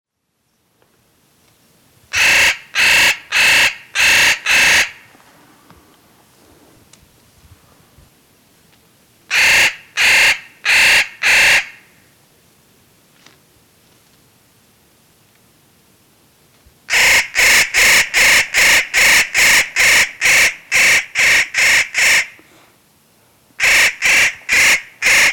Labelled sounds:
Spotted Nutcracker (Nucifraga caryocatactes)
- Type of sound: call
- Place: Sheltang La, Bhutan
- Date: 2001-04-17